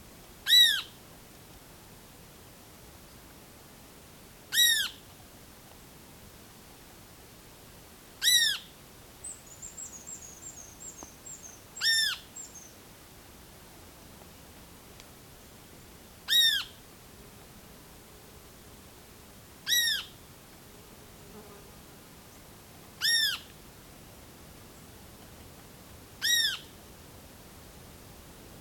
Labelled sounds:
Ocellated Tapaculo (Acropternis orthonyx)
- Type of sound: call